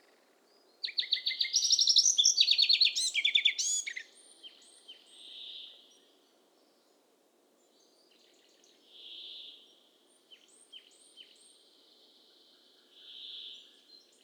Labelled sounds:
Taiga Flycatcher (Ficedula albicilla)